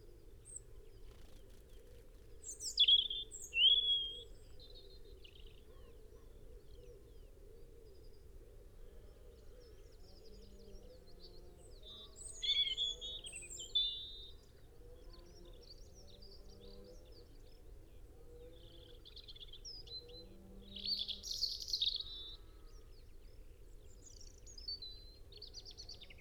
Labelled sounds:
European Robin (Erithacus rubecula)
- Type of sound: song
- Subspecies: melophilus
- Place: Ryedale District (near Helperthorpe), North Yorkshire, England, United Kingdom
- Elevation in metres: 80
- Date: 2022-03-25 06:18